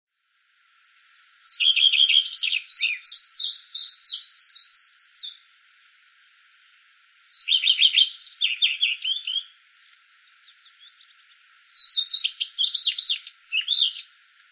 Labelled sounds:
Common Redstart (Phoenicurus phoenicurus)
- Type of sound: song, subsong
- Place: Heide-Ruesdorfer Moor 1, Dithmarschen, Schleswig-Holstein, Germany
- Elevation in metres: 0
- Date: 2013-04-20 11:05
- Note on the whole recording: At the rim between a small alder forest and meadows, with ditches and shrubs. Note some subsong-like song extensions. Same bird as XC130935 and XC130932